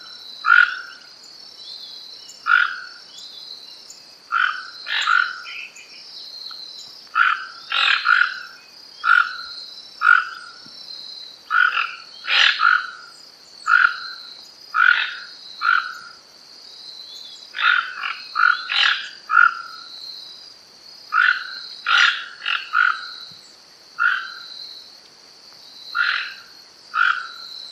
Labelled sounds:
Toco Toucan (Ramphastos toco)
- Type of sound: song
- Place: Santa Rita do Novo Destino, Goiás, Chácara Jayrson, Brazil
- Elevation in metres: 500
- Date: 2020-06-25 8:28